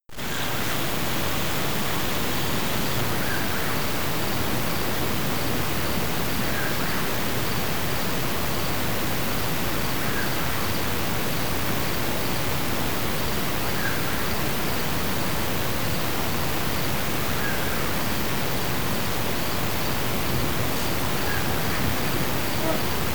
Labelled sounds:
Chuck-will's-widow (Antrostomus carolinensis)
- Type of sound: song
- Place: Norvell Township, Jackson County, Michigan, United States
- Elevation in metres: 300
- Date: 2016-05-23 22:07
- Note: Recorded May 23, 2016 at Sharonville State Game Area, Norvell Township, Jackson County, MI. (c) Don & Robyn Henise. Recorded with Samsung S6 phone. Converted to mp3 format, amplified and noise reduction using Audacity. The bird was distant, but heard distinctly. Phone recorder did not pick it up well - lots of recorder noise